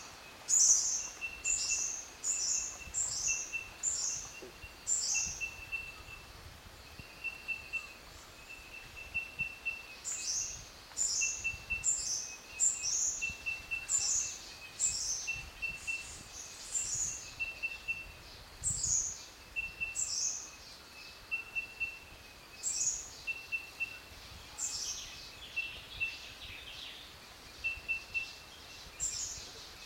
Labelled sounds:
Lemon Dove (Columba larvata)
- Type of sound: song